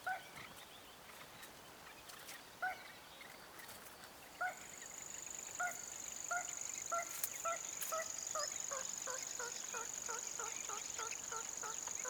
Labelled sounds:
Common Grasshopper Warbler (Locustella naevia)
- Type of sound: song